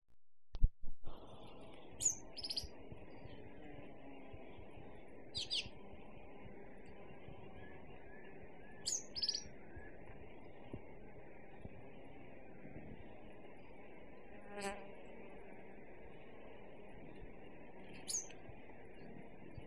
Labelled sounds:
Tawny-capped Euphonia (Euphonia anneae)
- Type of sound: call, song
- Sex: male
- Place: Bosque Protector Palo Seco, Panama
- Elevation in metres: 1000
- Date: 2011-03-27 13:00